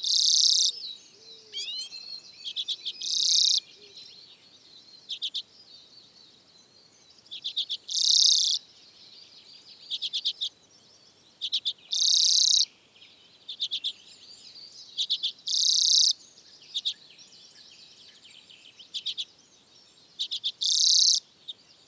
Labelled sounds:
Lesser Redpoll (Acanthis cabaret)
- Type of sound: song